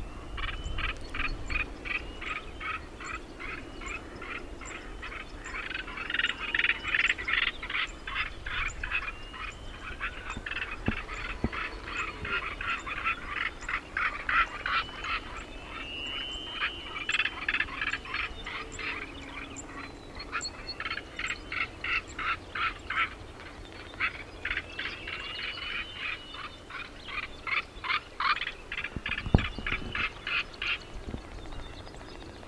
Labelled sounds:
Northern Black Korhaan (Afrotis afraoides)
- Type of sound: call